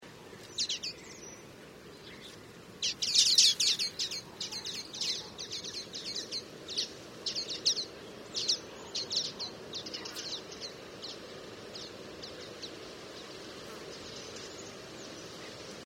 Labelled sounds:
Common Waxbill (Estrilda astrild)
- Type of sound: flight call
- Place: Abrera, El Baix Llobregat, Catalunya, Spain
- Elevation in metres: 100
- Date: 2021-07-23 09:00